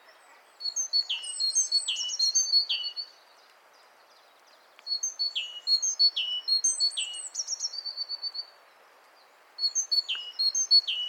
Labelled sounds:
Great Tit (Parus major)
- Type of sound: song